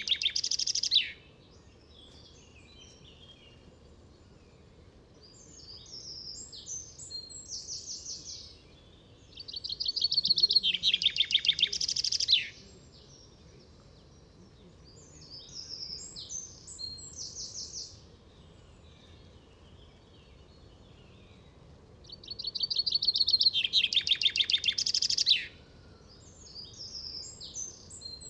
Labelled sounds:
Common Chaffinch (Fringilla coelebs)
- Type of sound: song